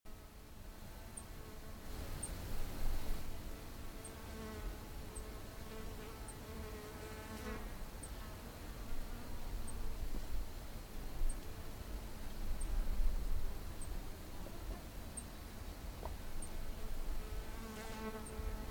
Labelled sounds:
Rufous-collared Sparrow (Zonotrichia capensis)